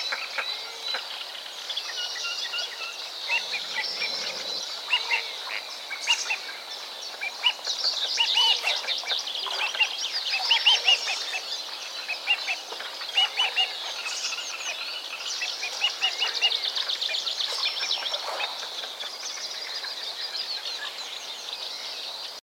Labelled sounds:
Common Pochard (Aythya ferina)